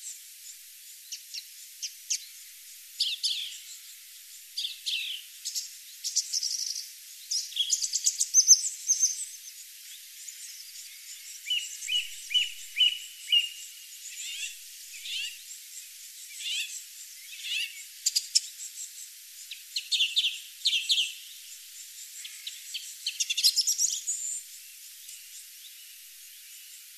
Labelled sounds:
Song Thrush (Turdus philomelos)
- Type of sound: song